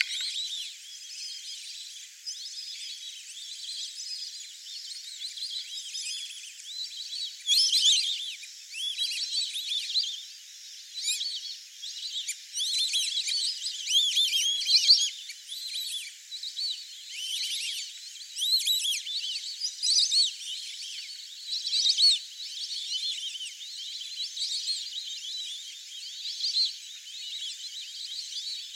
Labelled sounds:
White-faced Whistling Duck (Dendrocygna viduata)
- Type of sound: flight call
- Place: Dagana, Saint-Louis, Senegal
- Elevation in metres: 10
- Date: 2014-01-21 18:30
- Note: large flock of birds flying over